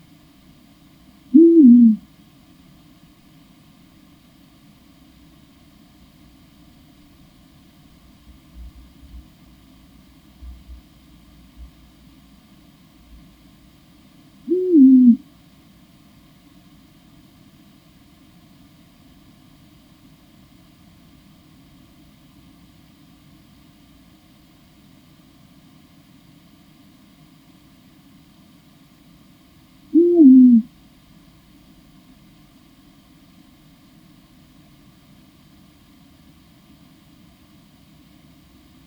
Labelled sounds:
Eurasian Eagle-Owl (Bubo bubo)
- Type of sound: song